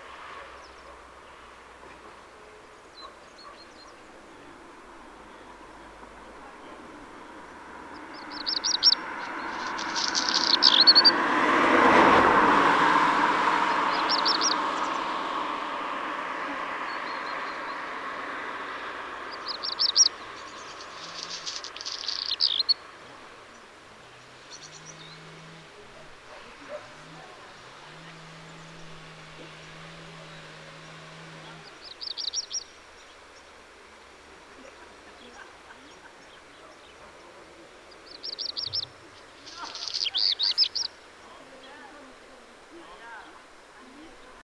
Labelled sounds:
Black Redstart (Phoenicurus ochruros)
- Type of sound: song